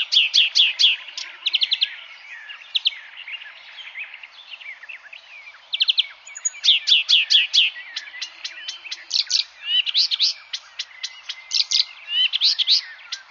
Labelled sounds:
Blyth's Reed Warbler (Acrocephalus dumetorum)